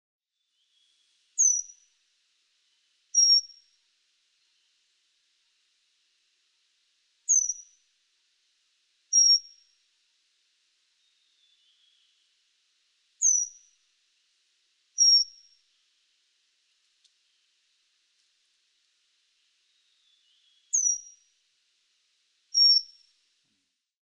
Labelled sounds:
Pygmy Cupwing (Pnoepyga pusilla)
- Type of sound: song
- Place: Eagle Nest, Lama camp area, Arrunachal Pradesh, India
- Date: 2018-03-29 18:00